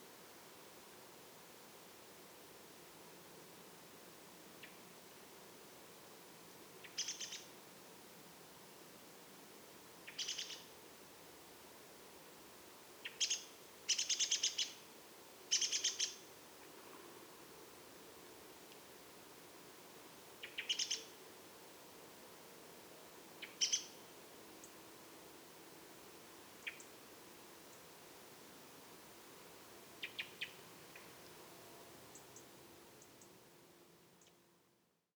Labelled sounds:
Song Thrush (Turdus philomelos)